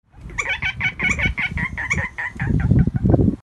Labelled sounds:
Spot-flanked Gallinule (Porphyriops melanops)
- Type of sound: song
- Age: adult
- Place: Pichilemu, Cardenal Caro, O'Higgins, Chile
- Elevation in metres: 0
- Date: 2019-09-20 10:00